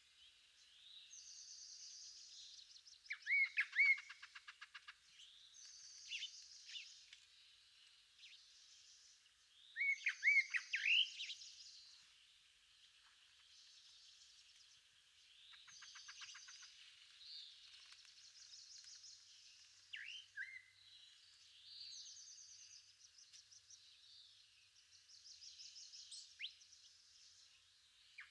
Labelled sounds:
Blue Mockingbird (Melanotis caerulescens)
- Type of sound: song